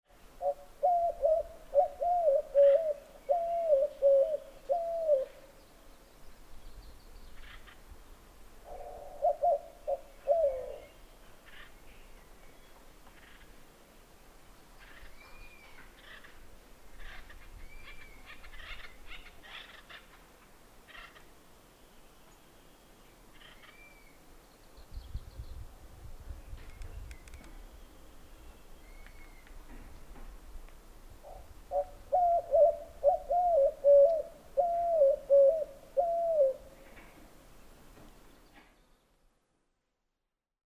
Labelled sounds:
White-winged Dove (Zenaida asiatica)
- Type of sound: song
- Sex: male
- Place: Cochise Stronghold, Dragoon Mountains, Cochise County, Arizona, United States
- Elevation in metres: 1500
- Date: 2017-04-07 08:27
- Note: Both forms of the "advertising coo" on this cut. Bird calling from atop an oak in tall woodland in canyon bottom